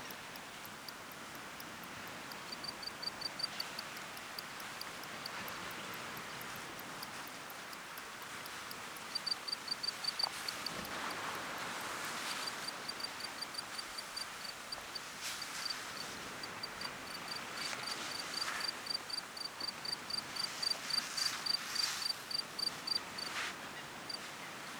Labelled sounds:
Two-spotted Cricket (Gryllus bimaculatus)
- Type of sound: aberrant
- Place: Arrondissement d'Arles (near Arles), Bouches-du-Rhone, Provence-Alpes-Côte d'Azur, France
- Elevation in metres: 0
- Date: 2022-11-12 12:00
- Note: Odd Gryllus